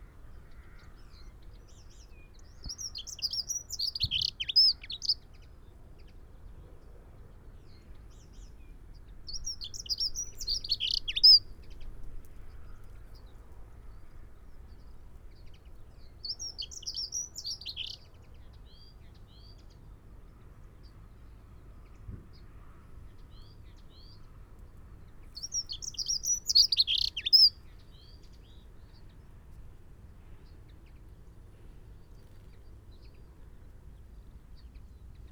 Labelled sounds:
Dunnock (Prunella modularis)
- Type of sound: song
- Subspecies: occidentalis
- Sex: male
- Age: adult
- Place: Ryedale District (near Helperthorpe), North Yorkshire, England, United Kingdom
- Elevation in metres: 80
- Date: 2022-03-09 08:16